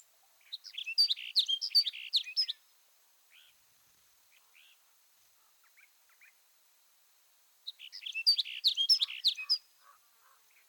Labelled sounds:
Bell's Sparrow (Artemisiospiza belli)
- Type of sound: song